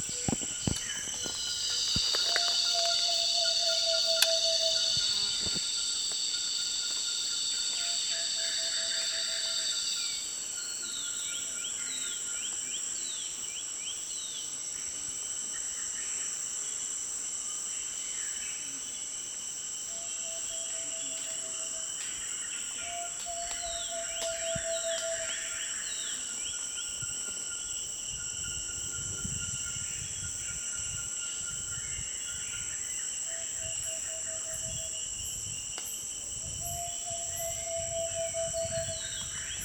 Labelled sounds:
Yellow-spotted Barbet (Buccanodon duchaillui)
- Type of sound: song